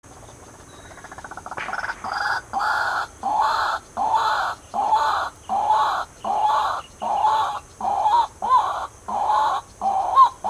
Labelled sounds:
White-breasted Waterhen (Amaurornis phoenicurus)
- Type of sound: song
- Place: Tambon Mae Win, อำเภอ แม่วาง, Chang Wat Chiang Mai, Thailand
- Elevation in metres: 420
- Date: 2018-11-18 18:00